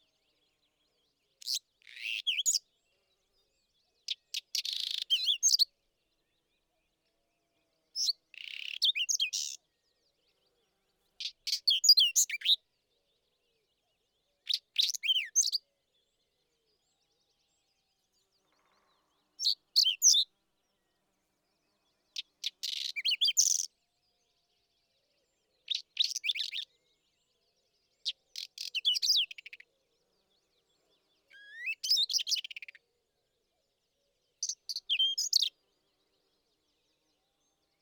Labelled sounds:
Whinchat (Saxicola rubetra)